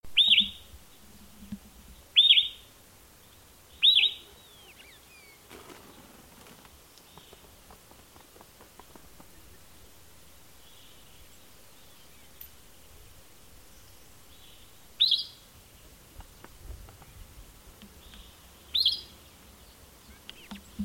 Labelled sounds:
Sombre Greenbul (Andropadus importunus)
- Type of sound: call
- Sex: female, male
- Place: Grahamstown, Western District, Eastern Cape, South Africa
- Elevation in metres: 600
- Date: 2015-07-23 13:00
- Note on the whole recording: Two birds seen displaying. Seems like the male is doing the alarm call and the female is responding with soft whistles like at the end of the usual Sombre Greenbul call. Lots of fluttering going on between the calls